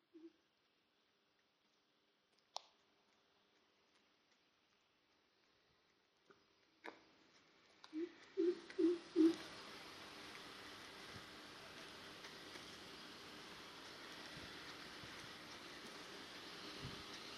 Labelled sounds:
Greater Coucal (Centropus sinensis)
- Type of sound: call
- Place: BTPS-DEEPNAGAR-500 MW TURBINE/400KV YARD ROAD:, India
- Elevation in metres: 200
- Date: 2016-08-11